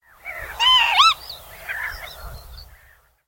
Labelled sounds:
Northern Lapwing (Vanellus vanellus)
- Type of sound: call
- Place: Haeska, Matsalu National Park, Estonia
- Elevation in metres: 10
- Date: 2011-04-15 07:00